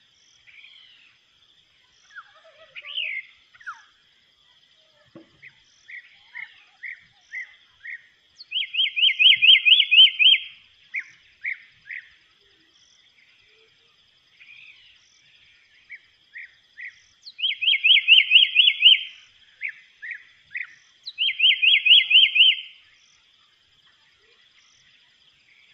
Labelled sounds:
Rüppell's Robin-Chat (Cossypha semirufa)
- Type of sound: imitation